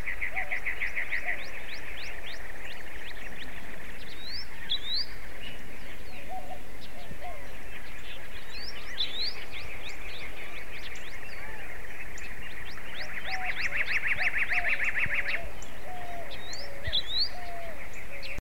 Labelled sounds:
Cactus Wren (Campylorhynchus brunneicapillus)
- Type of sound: song